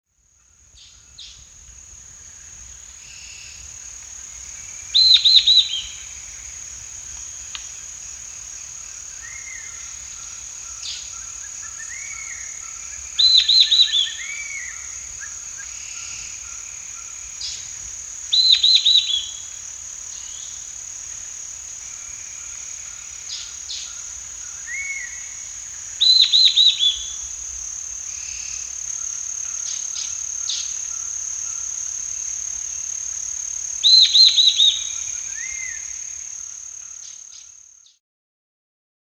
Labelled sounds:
Euler's Flycatcher (Lathrotriccus euleri)
- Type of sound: song
- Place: Paucarillo, rio Orosa, Loreto, Peru
- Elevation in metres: 100